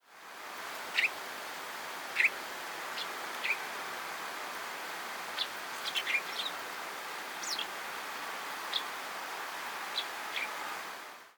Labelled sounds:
White Wagtail (Motacilla alba)
- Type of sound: call, subsong
- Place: Genova, Città Metropolitana di Genova, Liguria, Italy
- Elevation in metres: 10
- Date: 2021-01-15 14:42
- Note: series of note from a Motacilla alba eating some cake crumbs on my terrace